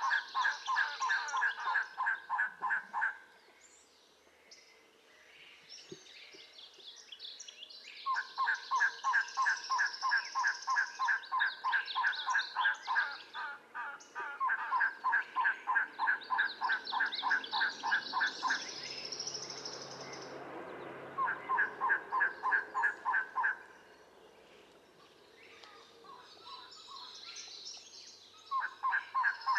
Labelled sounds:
Elegant Trogon (Trogon elegans)
- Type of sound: song